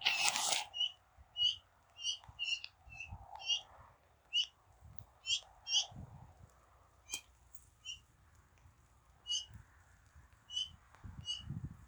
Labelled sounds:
Eurasian Magpie (Pica pica)
- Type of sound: call